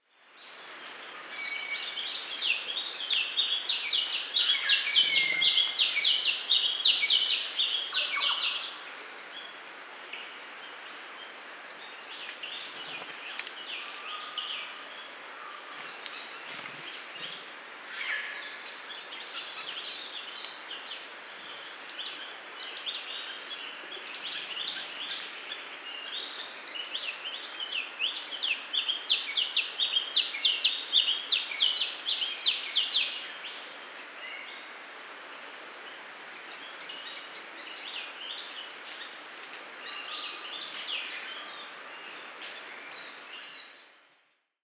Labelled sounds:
Fairy Gerygone (Gerygone palpebrosa)
- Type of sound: call, song
- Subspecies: personata
- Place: Twin Bridges (near Rossville), Cook Shire, Queensland, Australia
- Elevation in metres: 200
- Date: 2018-09-05 08:30